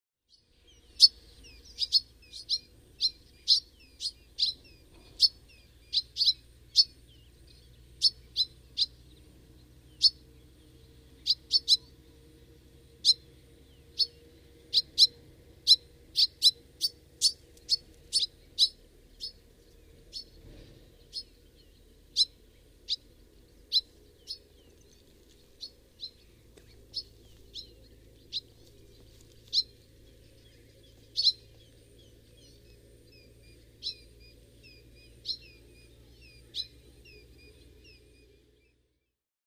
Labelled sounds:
Angolan Swallow (Hirundo angolensis)